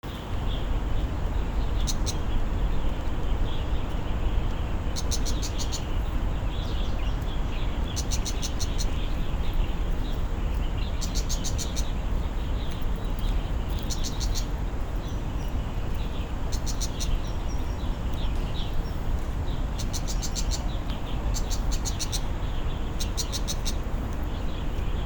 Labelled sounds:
Brown Shrike (Lanius cristatus)
- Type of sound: call
- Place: Da’an District (near Taipei), Taipei City, Taiwan
- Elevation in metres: 10
- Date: 2021-12-22 12:53